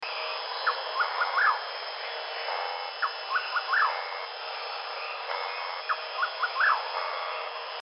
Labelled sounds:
Rufous Nightjar (Antrostomus rufus)
- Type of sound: song
- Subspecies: rufus
- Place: Engenho Massaranduba do Norte, Goiana, State of Pernambuco, Brazil
- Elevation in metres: 20
- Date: 2004-10-01 19:00